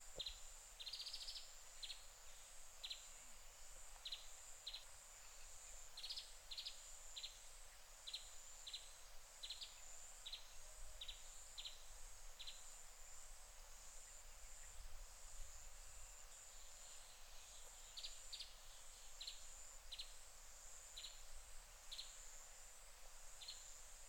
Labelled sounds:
Streaked Spiderhunter (Arachnothera magna)
- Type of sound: call
- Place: Doi Ang Khang, North Western Thailand, Thailand
- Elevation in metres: 1400
- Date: 2023-11-07 12:00